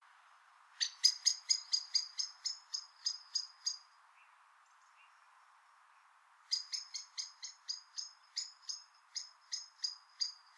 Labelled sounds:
Common Blackbird (Turdus merula)
- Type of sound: alarm call
- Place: Maarssen, Maarssen, Utrecht, Netherlands
- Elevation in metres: 0
- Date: 2014-02-26 18:45
- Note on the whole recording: Typical alarm call at dusk